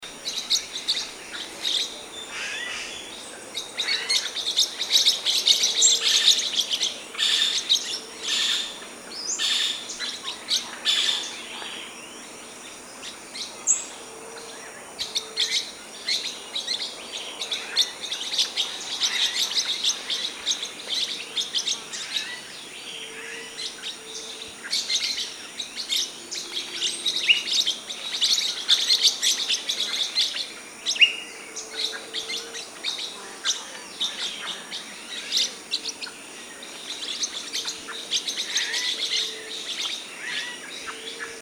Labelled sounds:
Mexican Parrotlet (Forpus cyanopygius)
- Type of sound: flight call
- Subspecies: cyanopygius
- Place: Camino Singayta, San Blas, Nayarit, Mexico
- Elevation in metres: 20
- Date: 2015-04-11 08:29
- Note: Calls from a group